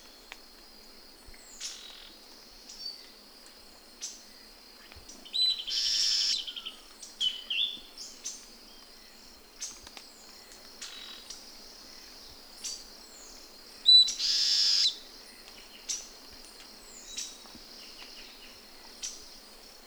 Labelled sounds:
Ochre-rumped Antbird (Drymophila ochropyga)